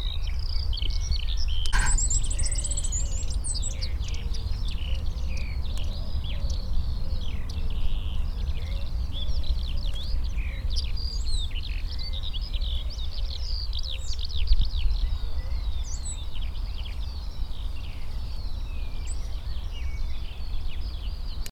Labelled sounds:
Eurasian Skylark (Alauda arvensis)
- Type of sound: song